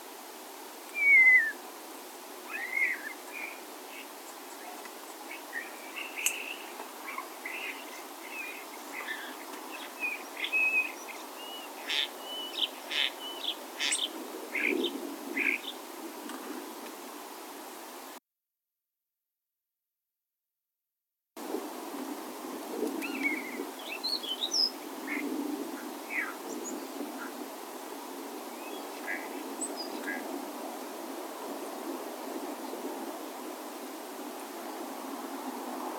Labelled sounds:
Common Starling (Sturnus vulgaris)